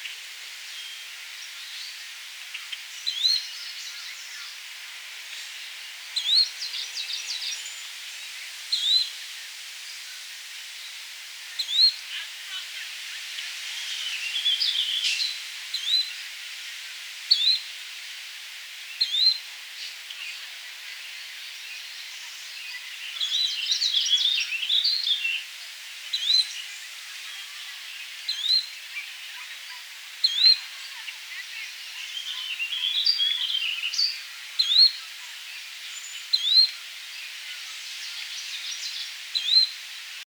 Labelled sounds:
Yellow-bellied Flycatcher (Empidonax flaviventris)
- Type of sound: call